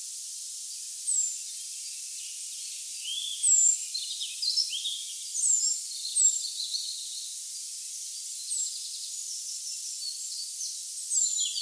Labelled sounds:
European Robin (Erithacus rubecula)
- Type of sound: alarm call